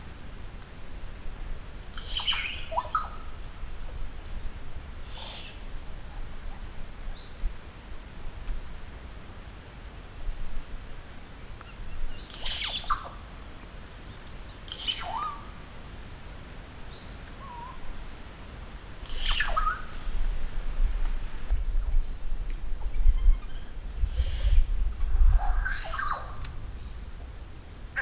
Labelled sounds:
Yellow-rumped Cacique (Cacicus cela)
- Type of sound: song
- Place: Pipeline Road, Soberania National Park, Panama
- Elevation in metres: 70
- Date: 2018-04-16 10:24
- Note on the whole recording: Recorded over 12 minutes; I cut out portions with wind and when the birds were not singing